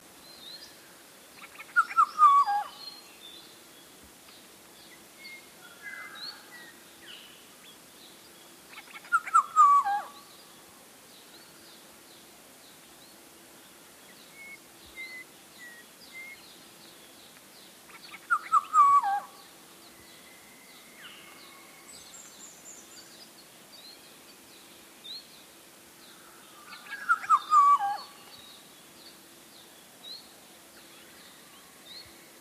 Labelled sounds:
Timor Oriole (Oriolus melanotis)
- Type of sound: song
- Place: Laleia River, 4 km SE Laleia, Manatuto, East Timor
- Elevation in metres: 50
- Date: 2006-10-31 18:20
- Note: In a patch riverine Casuarina along Laleia river